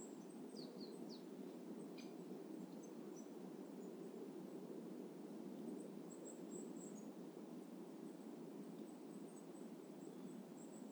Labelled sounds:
Marsh Tit (Poecile palustris)